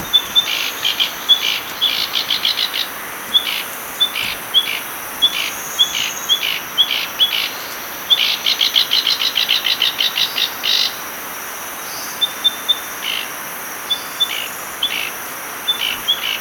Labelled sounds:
Sharpe's Akalat (Sheppardia sharpei)
- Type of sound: alarm call
- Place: Vikongwa camp and general area, Ndundulu, Udzungwa Mts, Tanzania
- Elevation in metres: 1385
- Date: 2018-11-03 11:56
- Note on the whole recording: Three birds. Camera shutter can also be heard. Have cut minor section of noise away. Two types of call presented